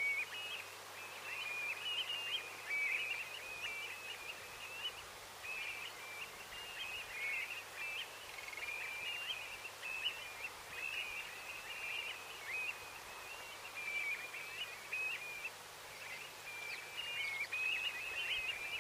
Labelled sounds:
Common Ringed Plover (Charadrius hiaticula)